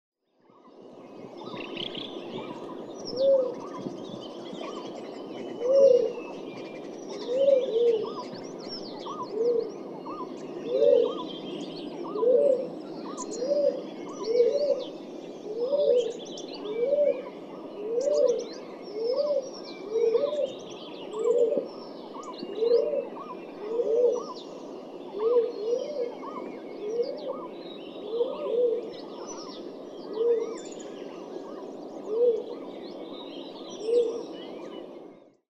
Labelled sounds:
Barred Cuckoo-Dove (Macropygia unchall)
- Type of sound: song
- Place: Shilong - Cherrapunjee rd, Meghalaya, India
- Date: 2018-03-28 06:15
- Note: Bird not seen, presumably two different individuals